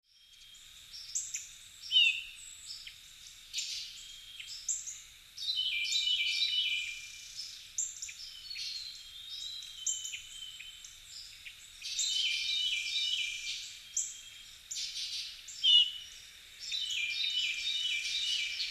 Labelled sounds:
Hermit Thrush (Catharus guttatus)
- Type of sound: call
- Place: Elkins Park, PA, United States
- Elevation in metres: 60
- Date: 2012-10-24 07:00